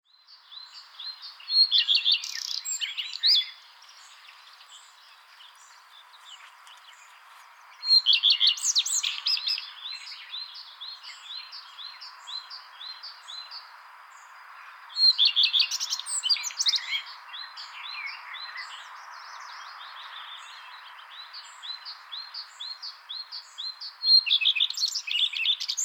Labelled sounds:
Common Redstart (Phoenicurus phoenicurus)
- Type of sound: song
- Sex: male
- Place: Gmina Lipowiec Kościelny (near Mlawa), Mława County, Masovian Voivodeship, Poland
- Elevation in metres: 140
- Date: 2014-05-17 10:00